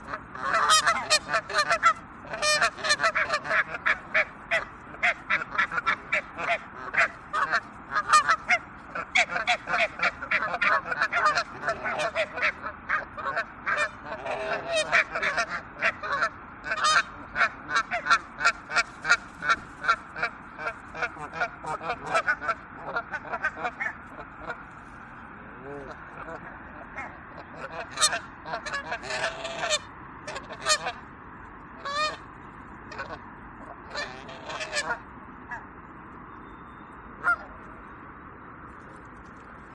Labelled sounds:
Canada Goose (Branta canadensis)
- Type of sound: call